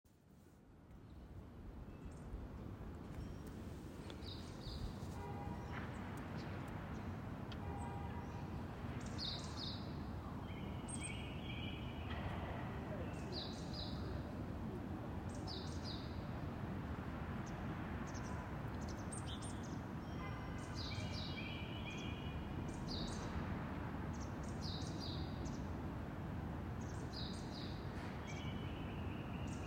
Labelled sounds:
Japanese Tit (Parus minor)
- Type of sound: call, song
- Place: Huang Mei Xian, Huang Gang Shi, Hu Bei Sheng, China
- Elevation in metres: 0
- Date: 2022-01-31 15:30